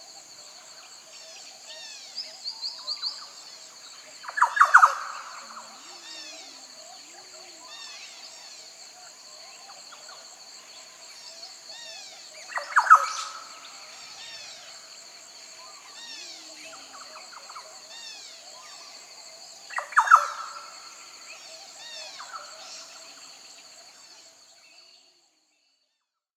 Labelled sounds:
Green Oriole (Oriolus flavocinctus)
- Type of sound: song